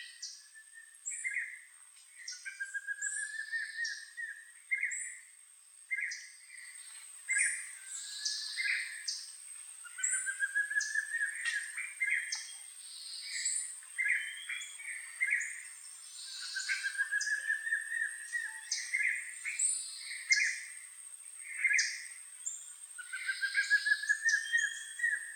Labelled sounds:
Greyish Mourner (Rhytipterna simplex)
- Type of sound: veper song